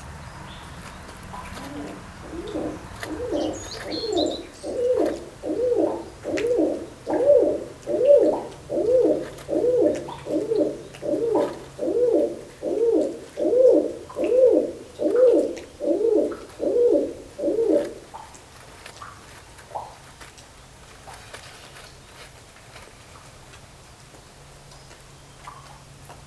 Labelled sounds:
Hill Pigeon (Columba rupestris)
- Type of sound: song